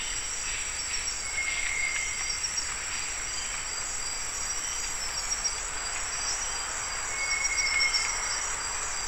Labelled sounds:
Little Tinamou (Crypturellus soui)
- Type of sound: song?
- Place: Balneario Subucual, Sucre, Venezuela
- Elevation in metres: 0
- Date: 2003-07-29 18:15
- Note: ID certainty 70%. (Archiv. tape 173 side B track 27 seq. A)